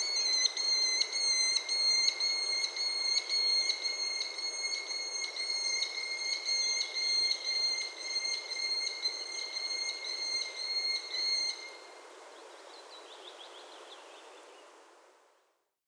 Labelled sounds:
Merlin (Falco columbarius)
- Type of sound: call